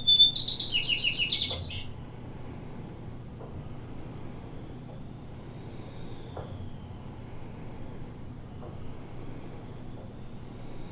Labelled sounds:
Vesper Sparrow (Pooecetes gramineus)
- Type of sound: song